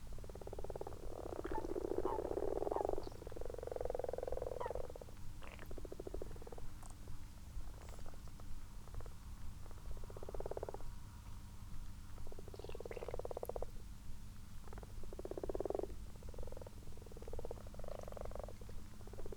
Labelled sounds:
Common Frog (Rana temporaria)
- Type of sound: advertisement call